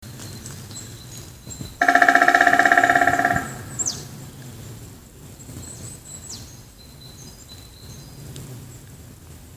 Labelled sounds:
Black Woodpecker (Dryocopus martius)
- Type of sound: drumming
- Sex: female
- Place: Driebergen-Rijsenburg, Utrechtse Heuvelrug, Utrecht, Netherlands
- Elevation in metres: 10
- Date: 2018-02-19 15:00
- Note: Two birds present around nesting tree, the drumming of female recorded